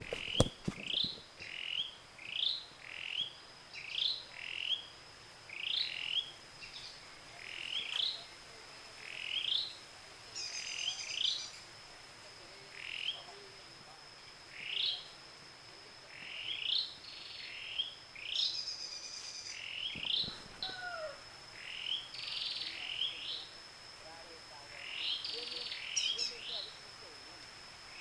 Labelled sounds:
Dark-necked Tailorbird (Orthotomus atrogularis)
- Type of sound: call
- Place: eBird hotspot: Banteay Srei, Cambodia
- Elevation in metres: 50
- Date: 2023-08-06 11:30